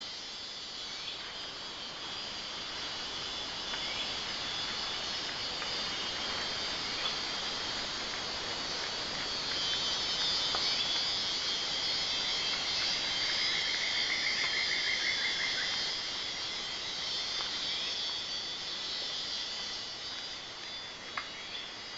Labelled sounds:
Slender-footed Tyrannulet (Zimmerius gracilipes)
- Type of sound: call
- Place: Venezuela Puerto Ajacucho, Venezuela
- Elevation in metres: 250
- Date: 2011-03-24